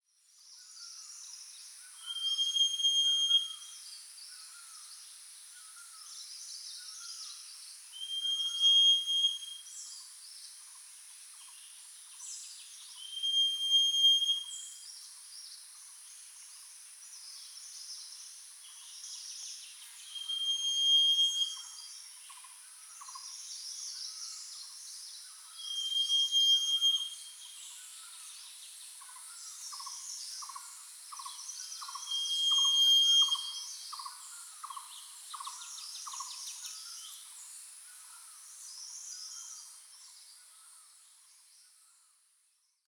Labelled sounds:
Green Cochoa (Cochoa viridis)
- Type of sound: song
- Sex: female
- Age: adult
- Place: Doi Suthep-Pui NP, Thailand
- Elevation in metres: 1600
- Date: 2022-04-09 11:00